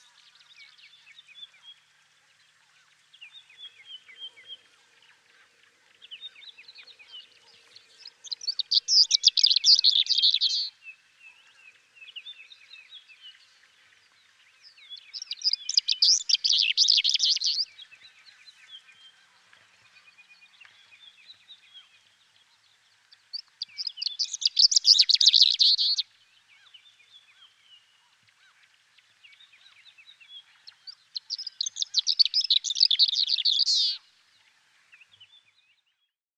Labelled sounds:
Fawn-colored Lark (Calendulauda africanoides)
- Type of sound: song